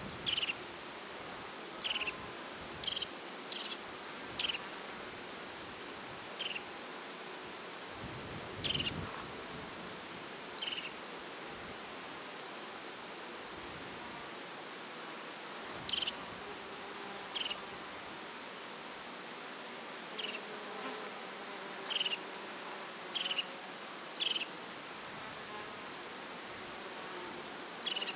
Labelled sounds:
European Crested Tit (Lophophanes cristatus)
- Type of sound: call